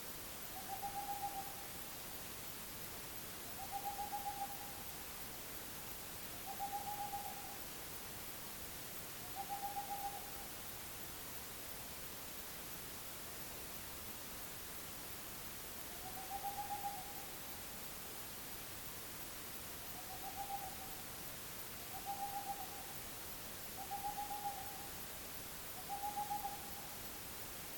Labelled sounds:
Boreal Owl (Aegolius funereus)